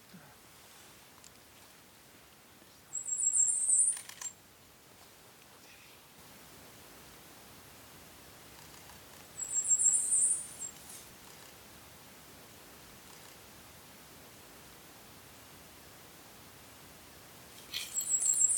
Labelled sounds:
Slaty Finch (Haplospiza rustica)
- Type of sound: song